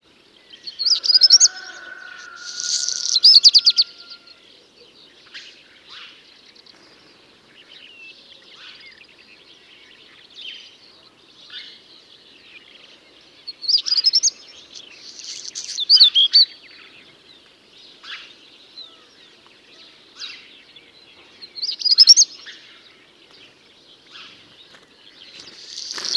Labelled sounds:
Black Redstart (Phoenicurus ochruros)
- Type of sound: song
- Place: Moraleja de Mata Cabras, Avila Province, Spain
- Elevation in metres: 800
- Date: 2013-03-30 06:44
- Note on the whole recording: Subspecies: aterrimus